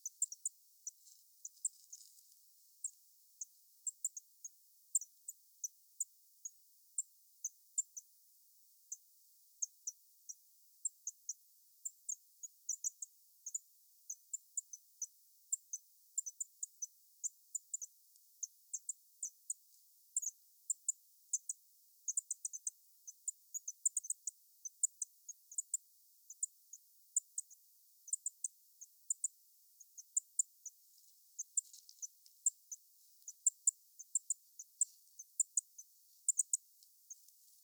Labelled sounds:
Yellow-bridled Finch (Melanodera xanthogramma)